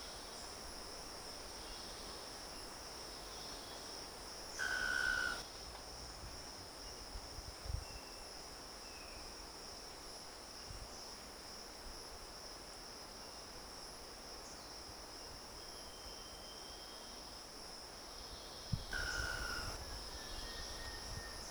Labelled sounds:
Northern Bentbill (Oncostoma cinereigulare)